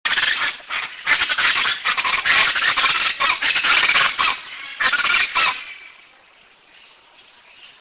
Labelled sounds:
Rufous-bellied Chachalaca (Ortalis wagleri)
- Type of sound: song
- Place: Nayarit, Mexico
- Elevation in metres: 20
- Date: 2014-06-18 09:00